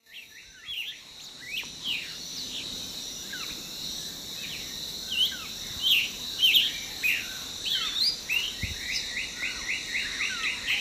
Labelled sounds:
Scarlet Tanager (Piranga olivacea)
- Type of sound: song
- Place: Bocana de Puriscal, San José, Costa Rica
- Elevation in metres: 607
- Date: 2019-04-05 16:30